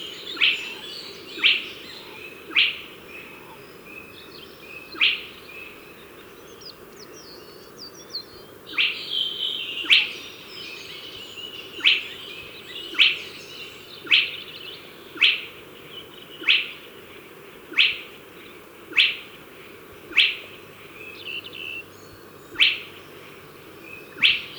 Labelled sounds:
Spotted Crake (Porzana porzana)
- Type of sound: song